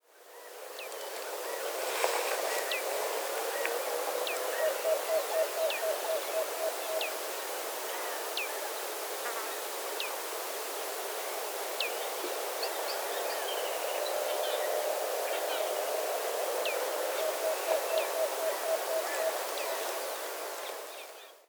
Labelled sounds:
Fire-eyed Diucon (Pyrope pyrope)
- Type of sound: call, song
- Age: adult
- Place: Quebrada del Cepillo, Chile
- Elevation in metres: 220
- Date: 2020-10-17 11:30
- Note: ZOOM0009_Tr1 - Diucon (Canto Cortejo).mp3